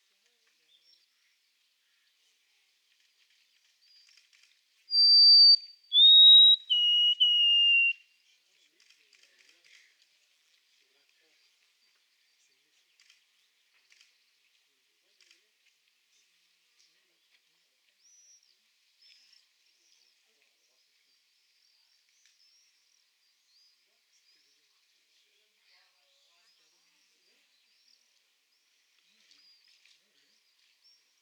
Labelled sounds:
White-throated Sparrow (Zonotrichia albicollis)
- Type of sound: song